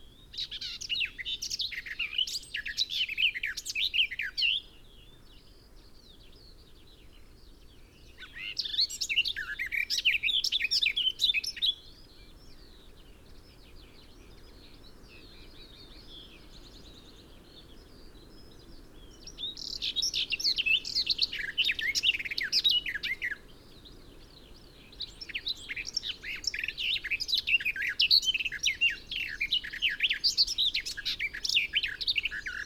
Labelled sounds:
Garden Warbler (Sylvia borin)
- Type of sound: song